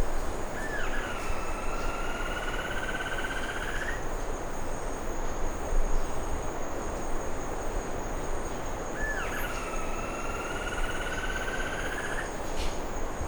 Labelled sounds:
Kofiau Paradise Kingfisher (Tanysiptera ellioti)
- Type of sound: song